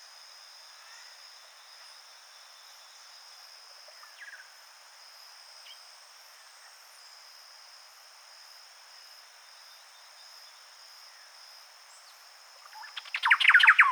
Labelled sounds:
Thrush-like Wren (Campylorhynchus turdinus)
- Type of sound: song